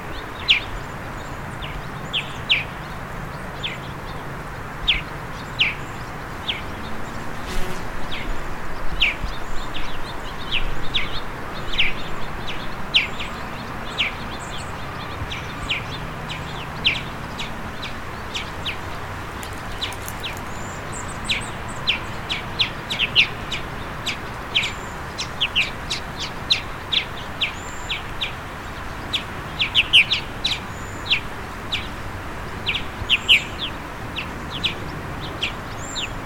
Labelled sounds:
Purple Martin (Progne subis)